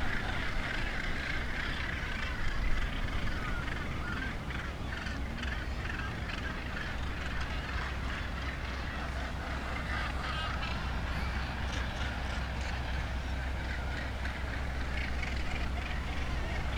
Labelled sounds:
Northern Gannet (Morus bassanus)